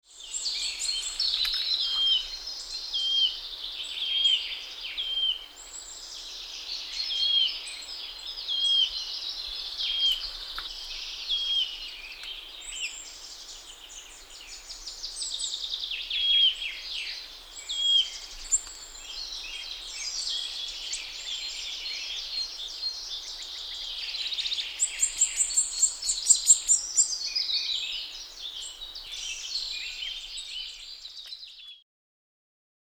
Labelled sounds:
Wood Warbler (Phylloscopus sibilatrix)
- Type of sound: call
- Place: Gmina Dzierzgowo (near Szpaki), mławski, mazowieckie, Poland
- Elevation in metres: 200
- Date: 2018-04-28 07:30